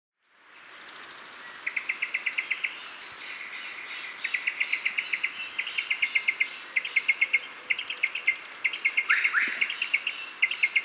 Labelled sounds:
Moustached Tinkerbird (Pogoniulus leucomystax)
- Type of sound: song
- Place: Magamba forest reserve, Tanga, Tanzania
- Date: 2019-11-02 07:30